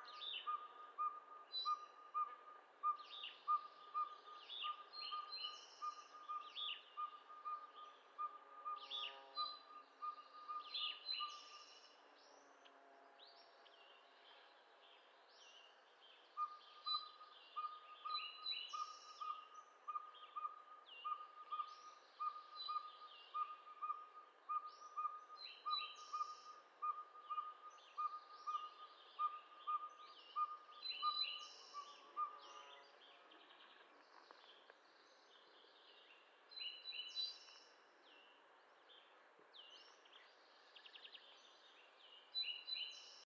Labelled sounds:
Mountain Pygmy Owl (Glaucidium gnoma)
- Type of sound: song